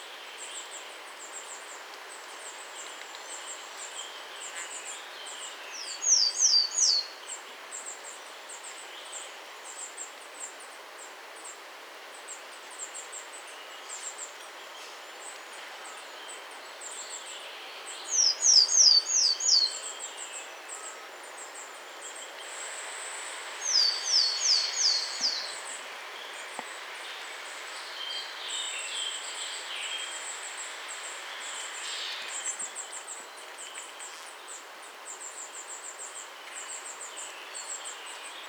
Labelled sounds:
Willow Tit (Poecile montanus)